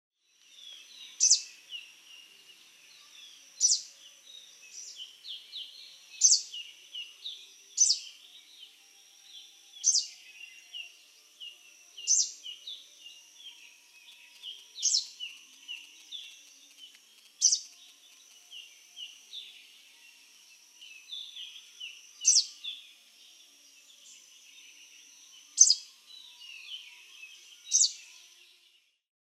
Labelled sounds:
Greenish Warbler (Phylloscopus trochiloides)
- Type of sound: call
- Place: Deshadan Mountain Resort, Munnar, Idukki County, Kerala, India
- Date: 2017-04-14 17:00